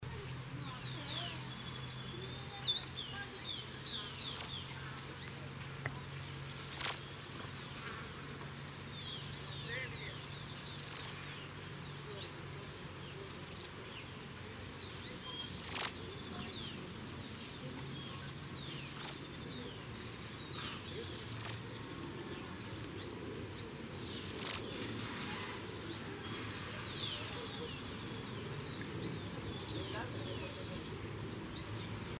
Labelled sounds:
Ash-breasted Sierra Finch (Geospizopsis plebejus)
- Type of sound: song
- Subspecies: ocularis
- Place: Pichincha: La Buena Esperanza, Tumbaco, Ecuador
- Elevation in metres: 2300
- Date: 1992-12-01